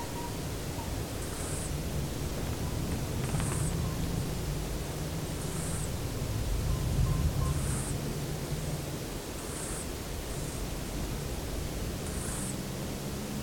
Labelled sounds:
Northern Saw-whet Owl (Aegolius acadicus)